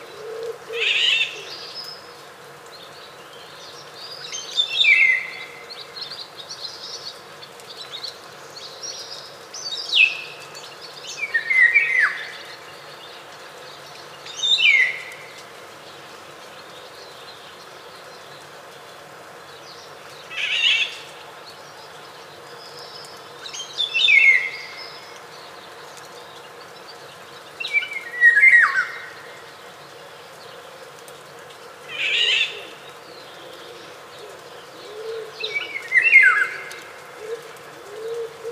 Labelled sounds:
Eurasian Golden Oriole (Oriolus oriolus)
- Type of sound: call, song
- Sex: male
- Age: adult
- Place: Montpellier, Hérault, Occitanie, France
- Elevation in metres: 40
- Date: 2022-05-08 06:27